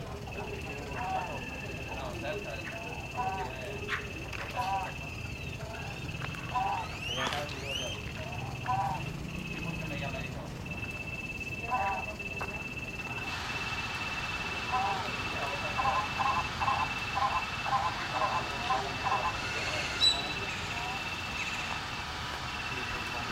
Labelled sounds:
Turquoise-browed Motmot (Eumomota superciliosa)
- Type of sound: alarm call, song
- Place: Reserva del Merendón, Sendero de la Coca Cola. San Pedro Sula, Cortés, Honduras
- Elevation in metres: 360
- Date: 2014-06-22 10:00
- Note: Típico canto de E. superciliosa, seguido una serie rápida de notas